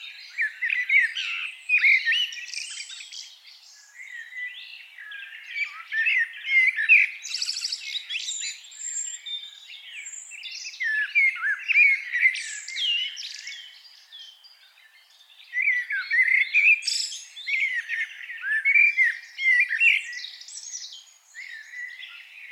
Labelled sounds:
Common Blackbird (Turdus merula)
- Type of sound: song